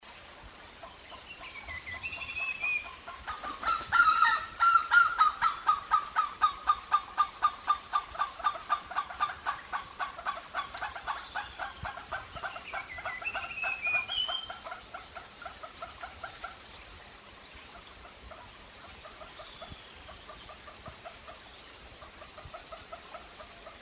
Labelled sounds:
Bearded Guan (Penelope barbata)
- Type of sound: alarm call
- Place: PUEAR UNL, Loja., Ecuador
- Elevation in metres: 2280
- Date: 2012-05-25 06:00